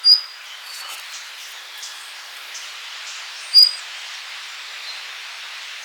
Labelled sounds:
Great Tit (Parus major)
- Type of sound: a monosyllabic call, call
- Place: Montferrier-sur-Lez, Hérault, Occitanie, France
- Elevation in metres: 40
- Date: 2017-03-29 07:00